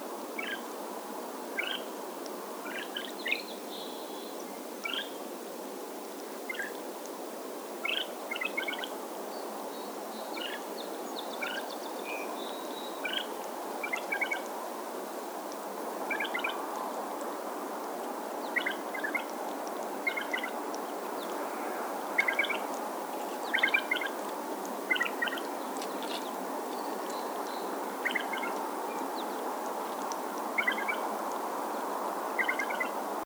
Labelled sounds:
Northern Shrike (Lanius borealis)